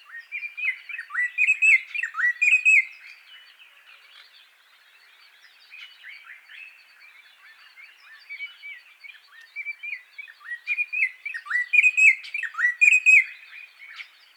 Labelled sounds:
White-browed Robin-Chat (Cossypha heuglini)